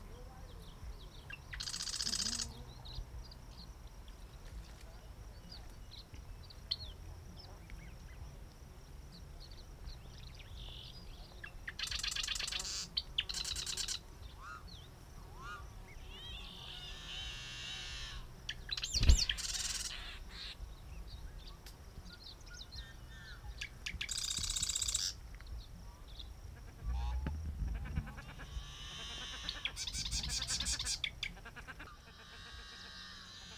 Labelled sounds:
Marsh Wren (Cistothorus palustris)
- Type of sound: song
- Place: Lac du Bois, near Kamloops, British Columbia, Canada
- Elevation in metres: 900
- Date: 2017-06-06 18:30
- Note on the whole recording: I listen for Marsh Wren, Yellow-headed Blackbird and Red-necked Grebe. Anything more???